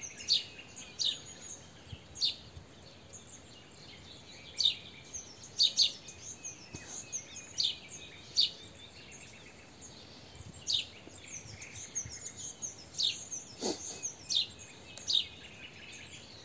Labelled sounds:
House Sparrow (Passer domesticus)
- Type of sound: song